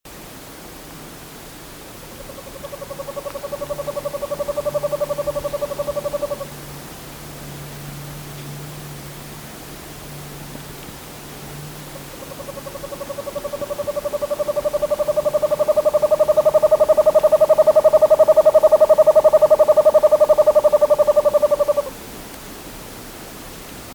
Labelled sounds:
Yungas Screech Owl (Megascops hoyi)
- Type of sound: song
- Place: San Lorenzo; on road Vallegrande - Masicurí, Santa Cruz, Bolivia
- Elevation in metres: 2300
- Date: 2017-06-24 19:00